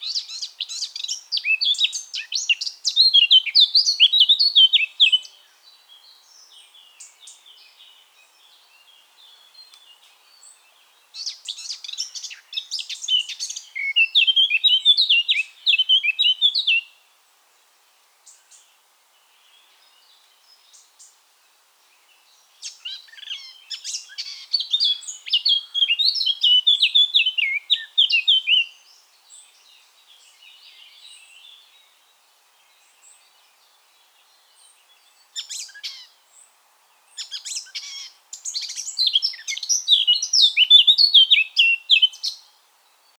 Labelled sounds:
Eurasian Blackcap (Sylvia atricapilla)
- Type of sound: song